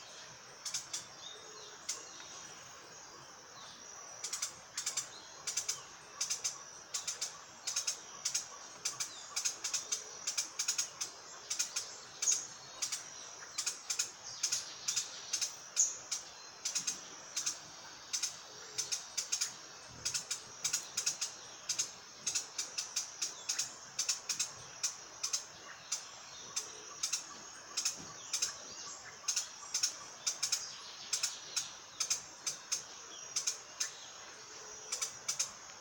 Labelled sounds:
Rufous-and-white Wren (Thryophilus rufalbus)
- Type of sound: call